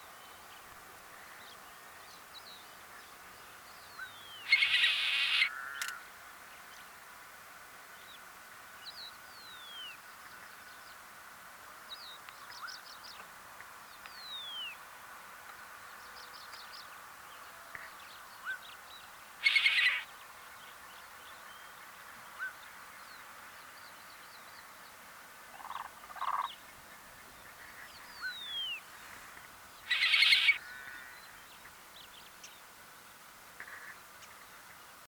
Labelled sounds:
Capped Wheatear (Oenanthe pileata)